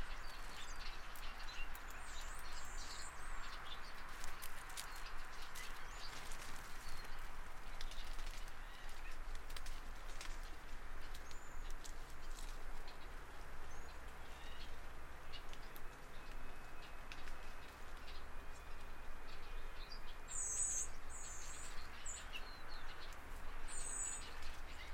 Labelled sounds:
Spotted Towhee (Pipilo maculatus)
- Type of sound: call